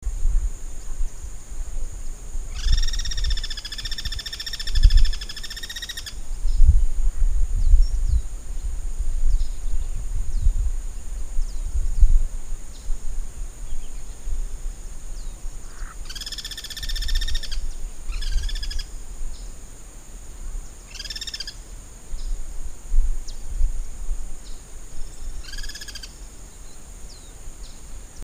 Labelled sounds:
Guira Cuckoo (Guira guira)
- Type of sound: alarm call
- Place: Centro, Angelina, Santa Catarina, Brazil
- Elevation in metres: 430
- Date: 2010-01-31 10:10